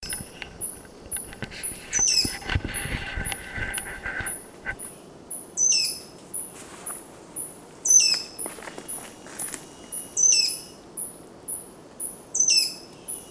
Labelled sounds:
Cundinamarca Antpitta (Grallaria kaestneri)
- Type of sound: alarm call
- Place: El Calvario, Meta, Colombia
- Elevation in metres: 1985
- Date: 2017-10-01 11:35
- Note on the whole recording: Recording without modifications, habitat: Pristine forest, bird allways on the ground. Alarm call in response to squirrel presence. Sex unknown